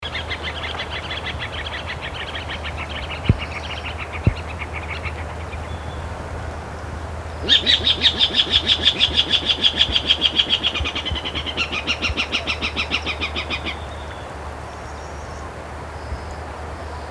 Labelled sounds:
Ecuadorian Rail (Rallus aequatorialis)
- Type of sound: song
- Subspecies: aequatorialis
- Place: San Francisco, Putumayo, Colombia
- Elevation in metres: 2100
- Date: 2015-12-19 15:30